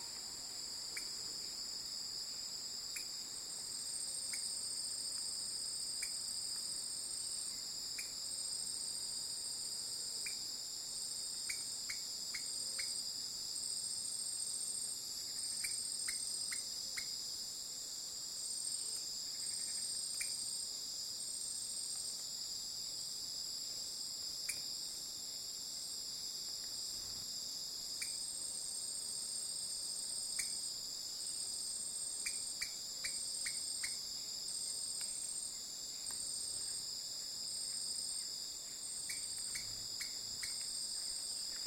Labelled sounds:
Helmeted Pygmy Tyrant (Lophotriccus galeatus)
- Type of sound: song